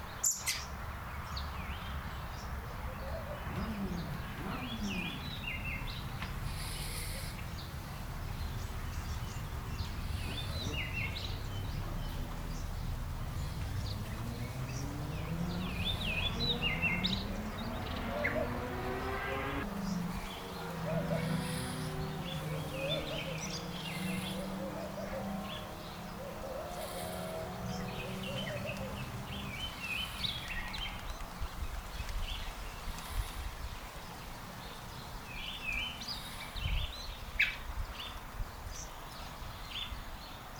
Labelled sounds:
Karoo Thrush (Turdus smithi)
- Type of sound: call
- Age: juvenile
- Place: Fleurdal, Bloemfontein, Free State, South Africa
- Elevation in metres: 1400
- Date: 2021-12-31 17:30
- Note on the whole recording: Juvenile contact call